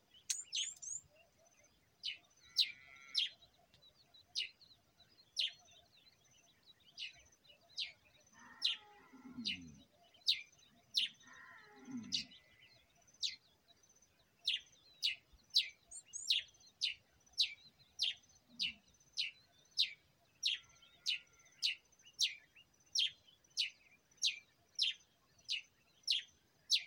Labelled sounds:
Northern Grey-headed Sparrow (Passer griseus)